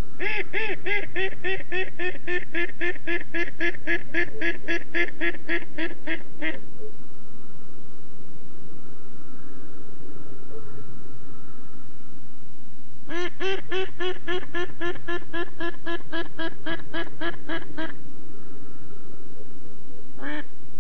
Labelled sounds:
Mallard (Anas platyrhynchos)
- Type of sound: call